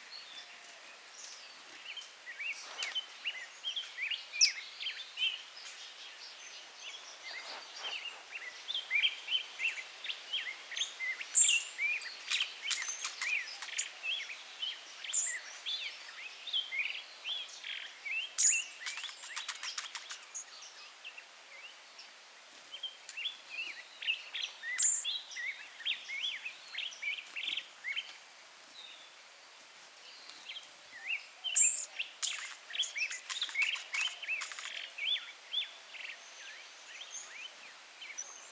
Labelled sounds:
Rivoli's Hummingbird (Eugenes fulgens)